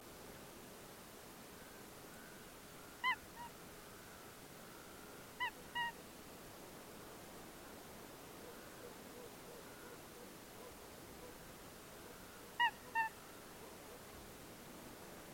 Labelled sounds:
Eurasian Coot (Fulica atra)
- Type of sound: call, nocturnal flight call
- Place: Baganuur, Ulaanbaatar, Mongolia
- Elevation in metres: 1300
- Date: 2017-05-30 01:00